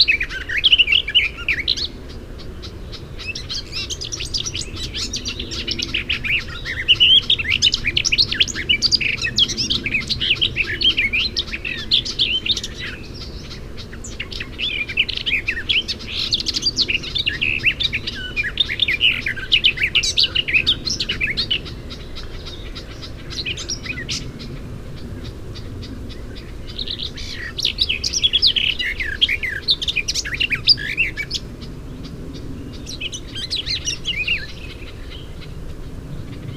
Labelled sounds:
Garden Warbler (Sylvia borin)
- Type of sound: subsong